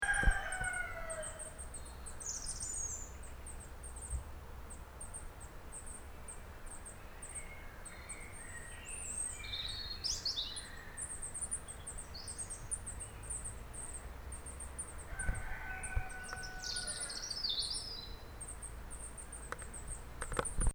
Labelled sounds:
Goldcrest (Regulus regulus)
- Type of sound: call
- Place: Weisdale, Shetland Islands, Scotland, United Kingdom
- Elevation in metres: 50
- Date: 2019-06-07 08:30
- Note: Calls from family party in conifers